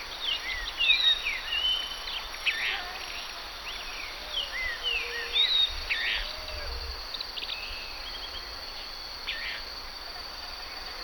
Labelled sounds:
Lesser Elaenia (Elaenia chiriquensis)
- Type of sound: song